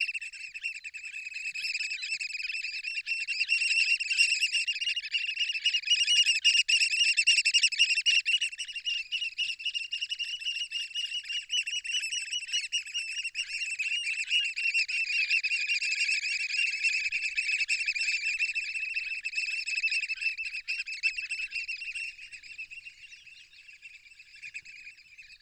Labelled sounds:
American Oystercatcher (Haematopus palliatus)
- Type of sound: flight call
- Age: adult
- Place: Salina, Sinaloa, Mexico
- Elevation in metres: 0
- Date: 2020-06-29 10:00
- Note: 8 birds together